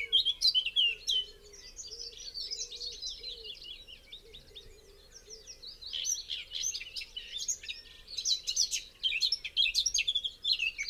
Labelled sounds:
Eurasian Blackcap (Sylvia atricapilla)
- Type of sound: song